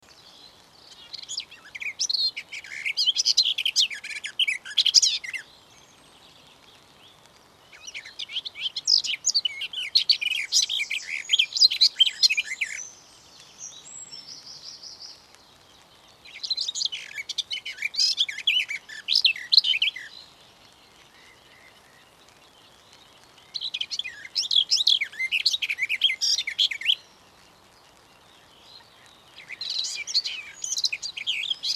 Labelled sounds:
Garden Warbler (Sylvia borin)
- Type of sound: Song and subsong
- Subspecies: borin
- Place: Fishers Green, Lea Valley Park, United Kingdom
- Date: 2012-06-02 09:50